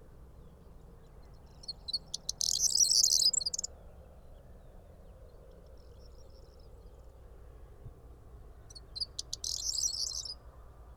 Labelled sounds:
Corn Bunting (Emberiza calandra)
- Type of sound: song